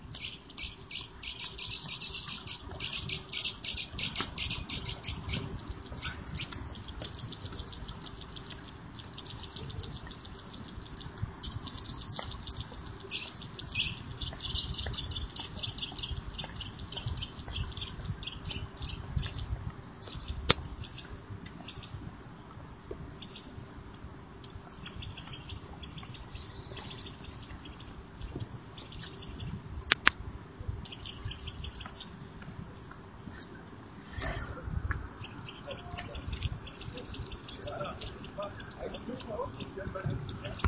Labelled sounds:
Eurasian Nuthatch (Sitta europaea)
- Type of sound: alarm call
- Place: Alter Botanischer Garten, Göttingen, Niedersachsen, Germany
- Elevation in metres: 160
- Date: 2017-10-10 17:00
- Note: A pair seen and heard at undergrown at Botanical Garden. Recording distance was 10 meters